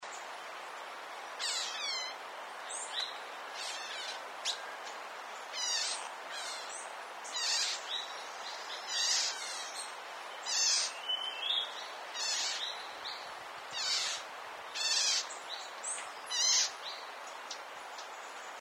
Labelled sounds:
Slaty Antwren (Myrmotherula schisticolor)
- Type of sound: call
- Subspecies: interior
- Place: Colombia El Cedral (alrededores), SFF Otun/Quimbaya, corregimiento La Florida, Pereira, Risaralda, Colombia
- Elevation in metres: 2000
- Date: 1999-03-21 07:27